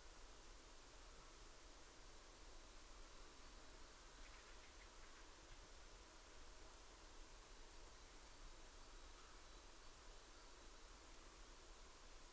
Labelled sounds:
Black Woodpecker (Dryocopus martius)
- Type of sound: song